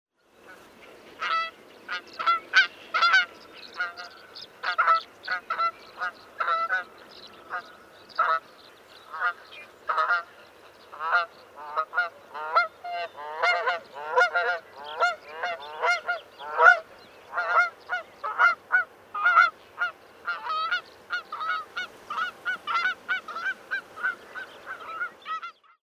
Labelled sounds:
Canada Goose (Branta canadensis)
- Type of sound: flight call
- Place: Horicon Marsh, Dodge Co, Wisconsin, United States
- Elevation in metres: 260
- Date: 2011-05-18 11:55